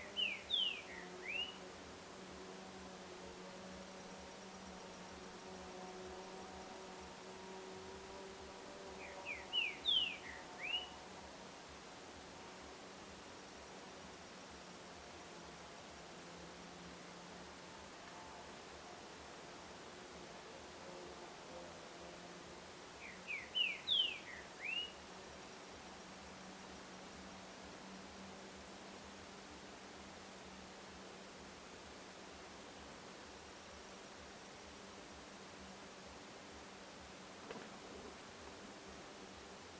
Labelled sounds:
Green-winged Saltator (Saltator similis)
- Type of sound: song